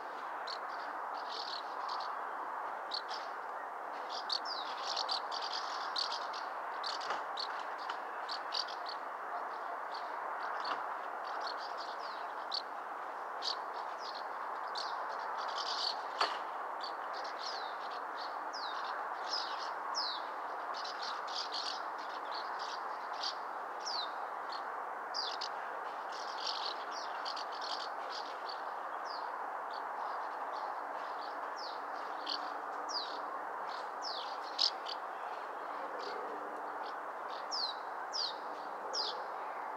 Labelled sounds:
Common House Martin (Delichon urbicum)
- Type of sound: flight call